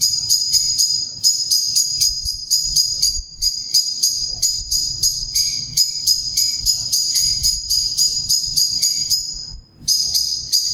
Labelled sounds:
Common Blackbird (Turdus merula)
- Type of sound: call
- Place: Pistoia, Pistoia, Tuscany, Italy
- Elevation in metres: 80
- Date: 2014-03-24 19:00
- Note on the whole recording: Heard this one on a magnolia tree in the courtyard of the town hall of Pistoia. Thanks Herman and maudoc for having this bird identified!